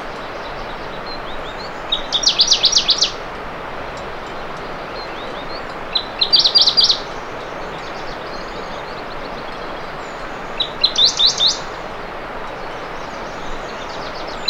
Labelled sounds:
Grey-crowned Warbler (Phylloscopus tephrocephalus)
- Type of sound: song